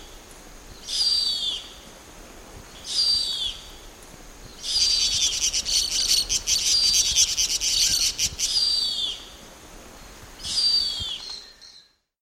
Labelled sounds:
Golden-winged Parakeet (Brotogeris chrysoptera)
- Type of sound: flight call
- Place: Rio Grande forest reserve, Bolívar, Venezuela
- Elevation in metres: 160
- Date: 2015-02-01 00:00